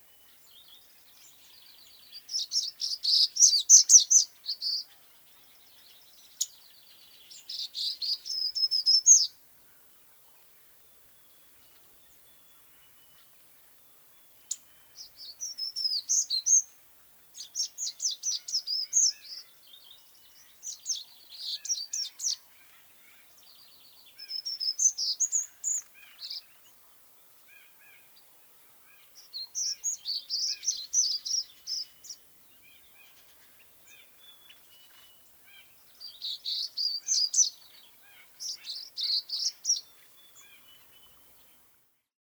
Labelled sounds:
Townsend's Warbler (Setophaga townsendi)